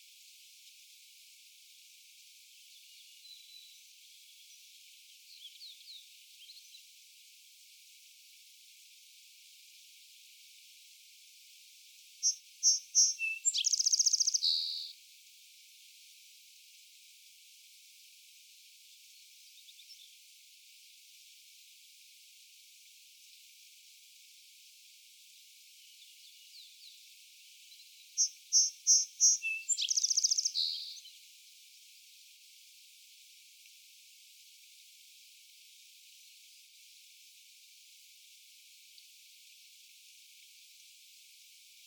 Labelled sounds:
Song Sparrow (Melospiza melodia)
- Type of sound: song